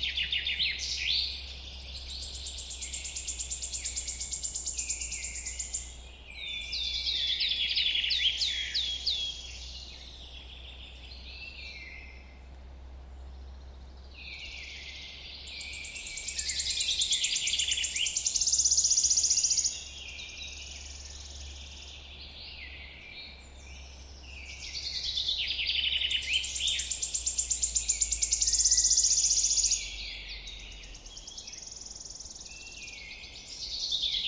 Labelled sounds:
Wood Warbler (Phylloscopus sibilatrix)
- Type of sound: song